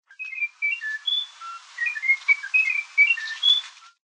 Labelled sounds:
Munchique Wood Wren (Henicorhina negreti)
- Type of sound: song
- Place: El Planchon (PNN Munchique), Charguayaco, Vereda La Romelia, Mpio El Tambo, Cauca, Colombia
- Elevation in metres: 2450
- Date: 2000-09-28
- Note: Response to play back. Individual number 2